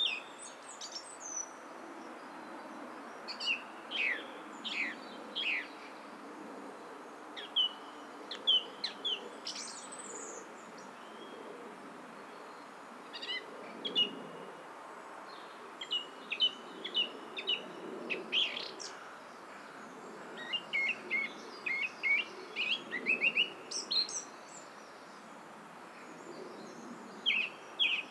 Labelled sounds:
Song Thrush (Turdus philomelos)
- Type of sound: song